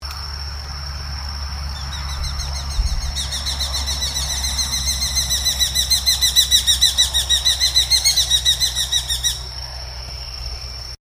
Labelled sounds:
Bat Falcon (Falco rufigularis)
- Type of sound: alarm call, call
- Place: Pampa del Indio Provincial Park, Chaco, Argentina
- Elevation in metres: 100
- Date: 2016-11-12 18:30